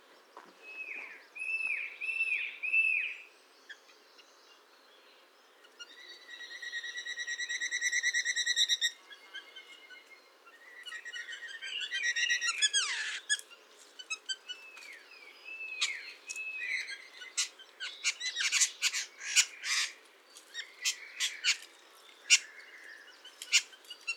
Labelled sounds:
Chinese Babax (Pterorhinus lanceolatus)
- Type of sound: call, song
- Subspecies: lanceolatus
- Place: Hu Ping Shan NNR, Hunan province, China
- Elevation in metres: 1750
- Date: 2017-05-28 08:00
- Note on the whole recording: Evergreen broadleaf secondary woodland with young understorey. Normalised, 8dB NR, 12dB HP 500Hz